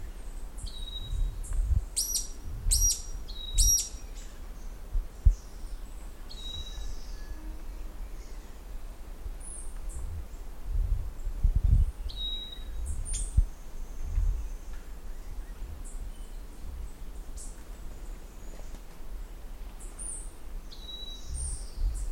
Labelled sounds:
Rufous-breasted Flycatcher (Leptopogon rufipectus)
- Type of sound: call, song
- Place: Cabañas San Isidro, Cosanga, Napo, Ecuador
- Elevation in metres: 2100
- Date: 2014-10-31 11:00